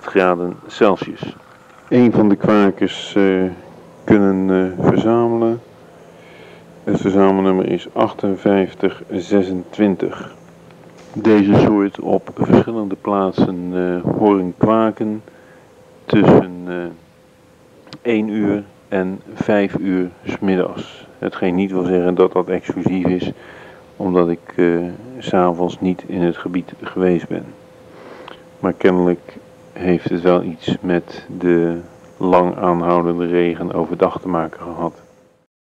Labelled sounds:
Pepper Treefrog (Trachycephalus typhonius)